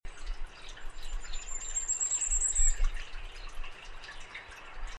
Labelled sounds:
Common Firecrest (Regulus ignicapilla)
- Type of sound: song
- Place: Montalegre, Vila Real, Portugal
- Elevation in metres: 950
- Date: 2018-07-08 07:31
- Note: It's raining